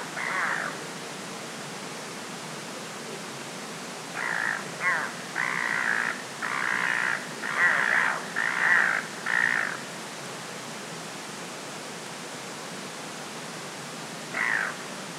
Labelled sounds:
Silver Gull (Chroicocephalus novaehollandiae)
- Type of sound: flight call